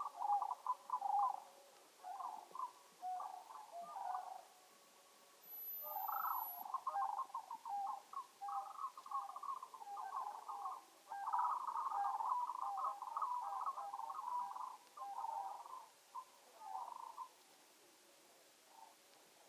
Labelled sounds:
Sandhill Crane (Antigone canadensis)
- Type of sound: call